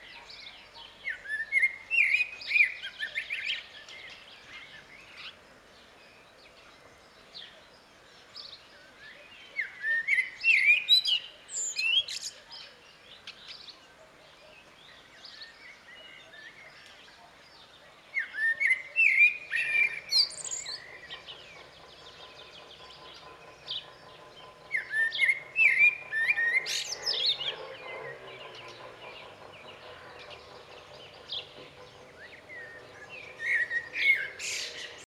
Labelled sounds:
Common Blackbird (Turdus merula)
- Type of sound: song